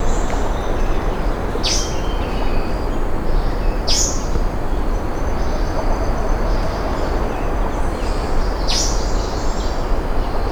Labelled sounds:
Nelicourvi Weaver (Ploceus nelicourvi)
- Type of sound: call
- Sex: male
- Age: adult
- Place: Bobangira Forest, Madagascar
- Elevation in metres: 3
- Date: 2020-10-28 08:30